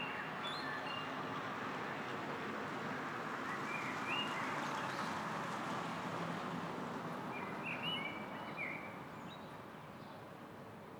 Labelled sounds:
Common Blackbird (Turdus merula)
- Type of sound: song